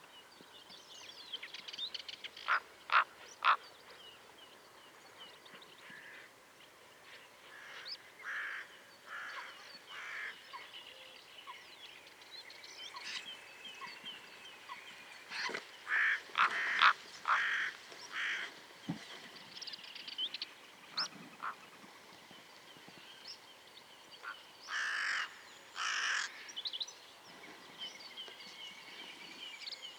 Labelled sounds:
Northern Raven (Corvus corax)